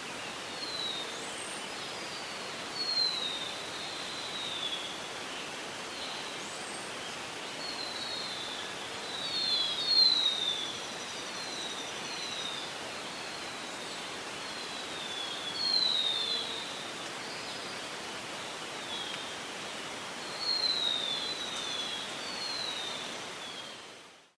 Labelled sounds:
Plumbeous-backed Thrush (Turdus reevei)
- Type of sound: call